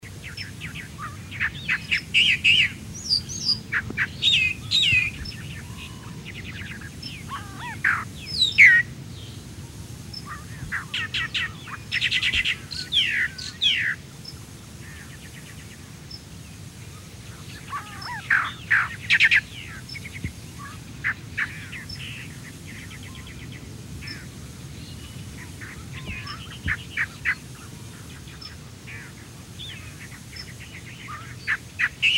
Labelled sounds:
Long-tailed Mockingbird (Mimus longicaudatus)
- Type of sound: song
- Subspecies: albogriseus
- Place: Guayas: 3 km E Pacoa Beach, Ecuador
- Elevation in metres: 10
- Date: 2003-02-16